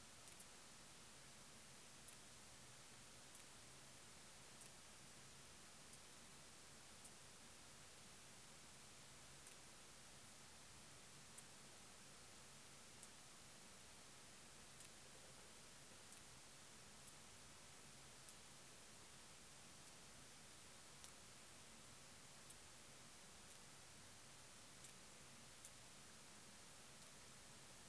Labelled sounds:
Speckled Bush-cricket (Leptophyes punctatissima)
- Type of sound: calling song